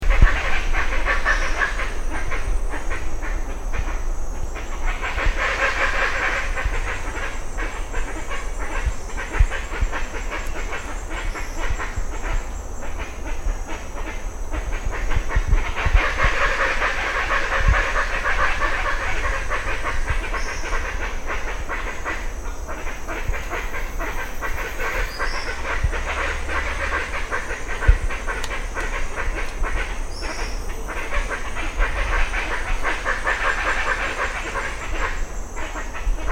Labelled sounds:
Little Chachalaca (Ortalis motmot)
- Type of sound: song
- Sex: female, male
- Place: Manaus, Amazonas, Brazil
- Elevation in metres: 50
- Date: 2011-10-25 09:00